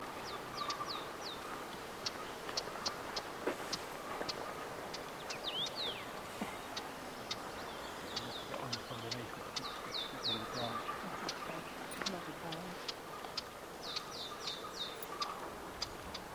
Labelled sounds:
Lesser Whitethroat (Curruca curruca)
- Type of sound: call
- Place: Erdene, Töv, Mongolia
- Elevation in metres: 1600
- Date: 2017-06-02 08:00